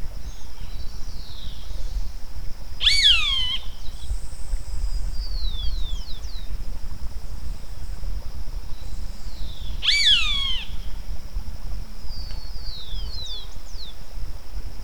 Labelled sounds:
Roadside Hawk (Rupornis magnirostris)
- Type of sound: song